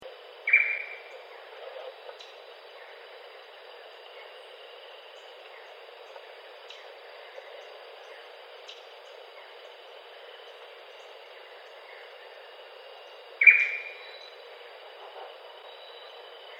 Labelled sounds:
Black-faced Antthrush (Formicarius analis)
- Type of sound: alarm call
- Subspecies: analis
- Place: Serranía Pilón, Pilón Lajas Biosphere Reserve, Beni, Bolivia
- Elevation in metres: 350
- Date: 1997-06-09 18:13
- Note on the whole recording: At 1020 m. At dusk